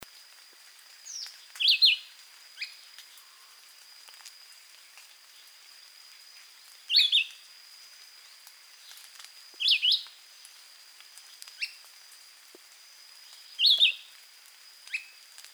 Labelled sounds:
Chivi Vireo (Vireo chivi)
- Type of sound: song
- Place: Franz Tamayo, La Paz Department, Bolivia
- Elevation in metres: 750
- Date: 2012-12-22 08:00
- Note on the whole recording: Natural song from unseen bird probably about 12m up in a Mimosa-like tree in semi-deciduous forest